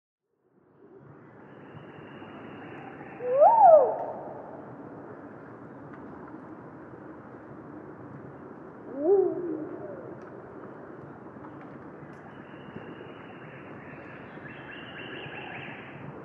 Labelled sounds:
African Wood Owl (Strix woodfordii)